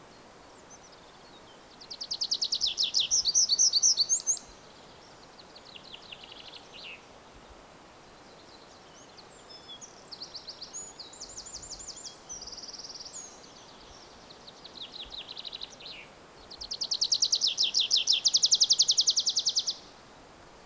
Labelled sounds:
Tree Pipit (Anthus trivialis)
- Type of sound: song